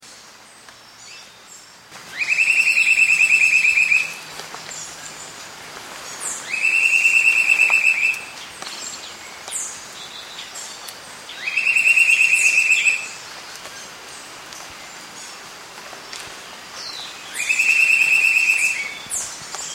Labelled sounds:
Grey-hooded Attila (Attila rufus)
- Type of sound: song
- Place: RPPN Serra Bonita, Camacan, Bahia., Brazil
- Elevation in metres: 850
- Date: 2014-01-12 10:00